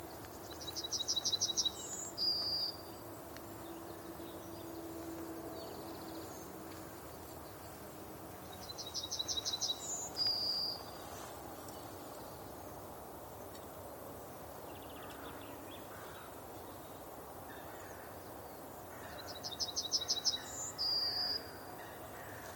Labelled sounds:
Yellowhammer (Emberiza citrinella)
- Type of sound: song
- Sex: male
- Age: adult
- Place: Hüttwilen, Steckborn, Thurgau, Switzerland
- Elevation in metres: 440
- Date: 2021-02-26 10:30
- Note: Am Rande des Naturschutzgebietes nahe dem Ackerland, unweit vom See. Bestes Wetter